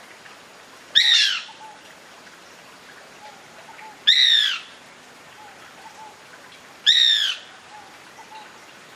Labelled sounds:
White Woodpecker (Melanerpes candidus)
- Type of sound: song
- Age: adult
- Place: Monte Alegre Rio Paranã-Comunidade Sucuri-Bocão, Brazil
- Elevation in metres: 340
- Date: 2023-03-24 16:52
- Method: in the hand